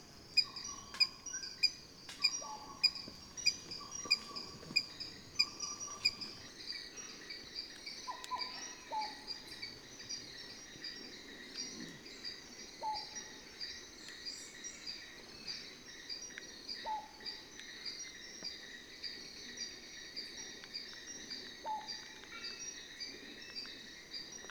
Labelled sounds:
Rufous-headed Ground Roller (Atelornis crossleyi)
- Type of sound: song